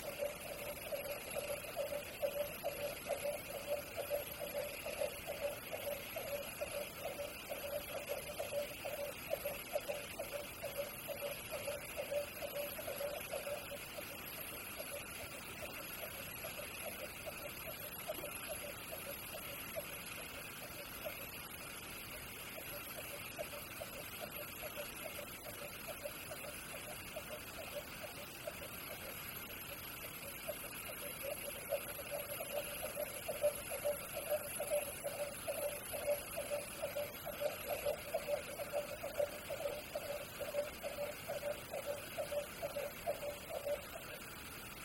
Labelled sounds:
Golden-whiskered Barbet (Psilopogon chrysopogon)
- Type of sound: song
- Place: Fraser's Hill, Pahang, Malaysia
- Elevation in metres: 1200
- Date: 2015-03-26 16:00